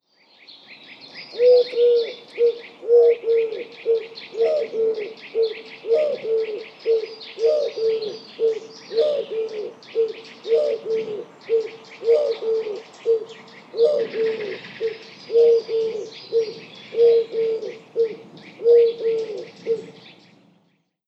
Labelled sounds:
Eurasian Collared Dove (Streptopelia decaocto)
- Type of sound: song
- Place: Östhammar, Östhammar Municipality, Uppsala län, Sweden
- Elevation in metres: 10
- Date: 2022-05-22 06:00